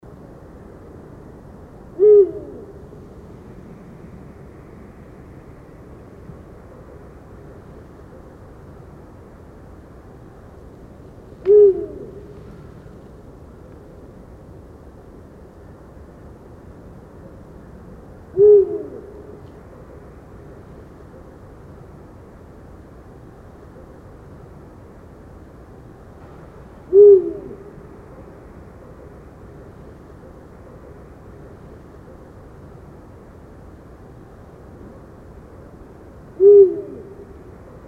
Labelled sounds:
Eurasian Eagle-Owl (Bubo bubo)
- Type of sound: song
- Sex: male
- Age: adult
- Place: Milsbeek, Jansberg, Gennep, Limburg, Netherlands
- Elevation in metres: 20
- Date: 2021-01-10 17:10